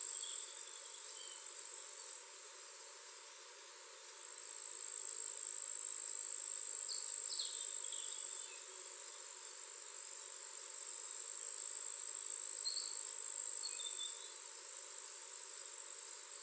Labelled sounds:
European Robin (Erithacus rubecula)
- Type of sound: song